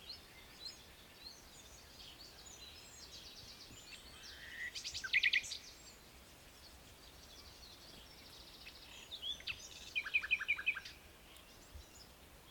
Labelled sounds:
Common Nightingale (Luscinia megarhynchos)
- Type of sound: song